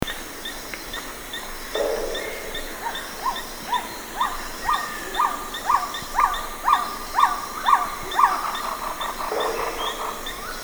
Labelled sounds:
Black-tailed Trogon (Trogon melanurus)
- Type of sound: canto
- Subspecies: melanurus
- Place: Abunã - Transecto 10 - MD, Porto Velho-RO, Rondônia, Brazil
- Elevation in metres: 105
- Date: 2015-11-08 06:20
- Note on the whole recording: habitat:Amazônia - Campinarana; recorder:Sony PCM-M10; microphone:Sennheiser ME-066; volume setting:7.; weather:Ensolarado